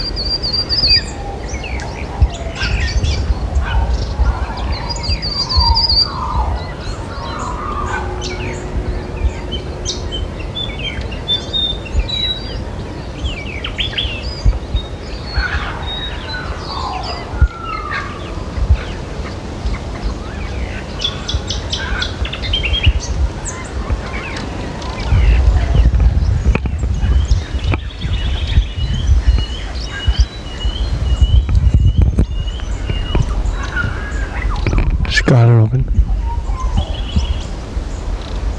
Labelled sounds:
Scarlet Robin (Petroica boodang)
- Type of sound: call